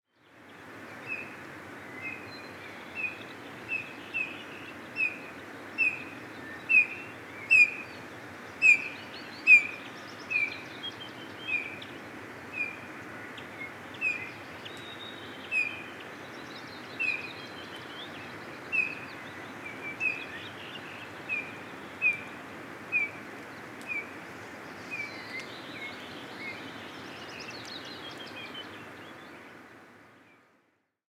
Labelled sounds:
Eurasian Bullfinch (Pyrrhula pyrrhula)
- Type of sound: call
- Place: Berg Municipality, Jamtland County, Sweden
- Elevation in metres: 750
- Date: 2022-06-01 04:30